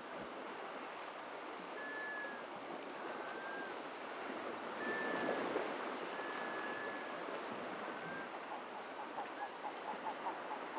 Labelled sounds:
Black Scoter (Melanitta americana)
- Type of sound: song